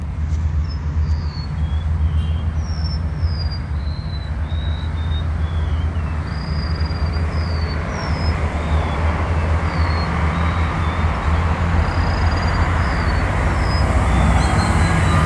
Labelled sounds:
Golden-bellied Gerygone (Gerygone sulphurea)
- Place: Singapore
- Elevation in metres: 50
- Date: 2020-12-20 13:00